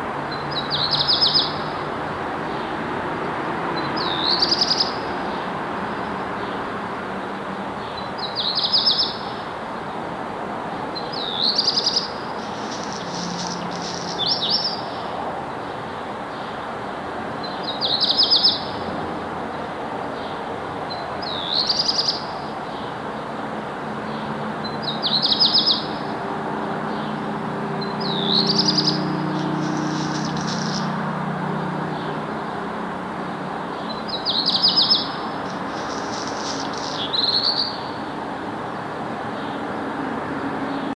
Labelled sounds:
Black Redstart (Phoenicurus ochruros)
- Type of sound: song